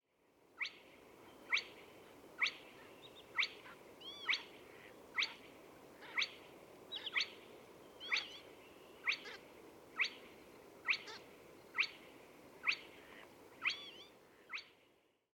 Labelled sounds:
Jack Snipe (Lymnocryptes minimus)
- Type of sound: call, flight call
- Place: Pumphusängen, Ågesta, Sweden
- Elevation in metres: 30
- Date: 2022-05-13 22:30
- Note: Bird flying past in darkness